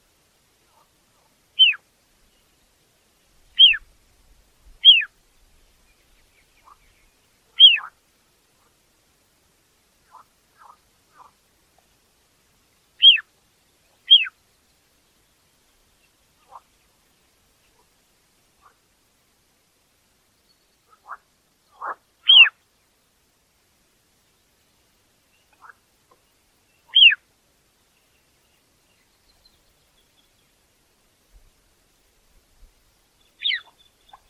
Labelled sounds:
Little Ringed Plover (Charadrius dubius)